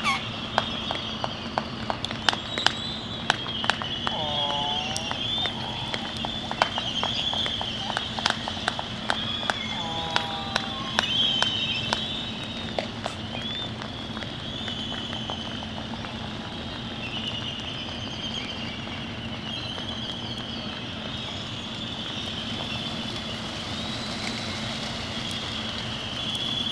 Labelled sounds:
Laysan Albatross (Phoebastria immutabilis)